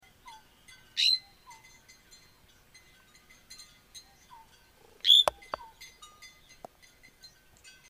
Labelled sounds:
Blossom-headed Parakeet (Psittacula roseata)
- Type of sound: call
- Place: Western Siem Pang area 2, Cambodia
- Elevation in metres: 70
- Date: 2011-02-16 08:30